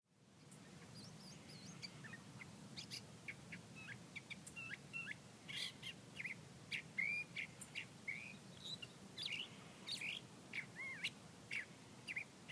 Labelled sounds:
California Thrasher (Toxostoma redivivum)
- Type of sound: song
- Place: Moraga, Contra Costa County, California, United States
- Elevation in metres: 240
- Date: 2016-04-18 08:30
- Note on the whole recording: Recorded within 10 feet of the bird singing from a baccharis bush, facing over a large ravine. The bird did not appear to be aware that I was standing right behind him. Habitat mixed oak/scrub at the edge of grassland between Moraga and Sibley Volcanic Regional Preserve. Sunny spring morning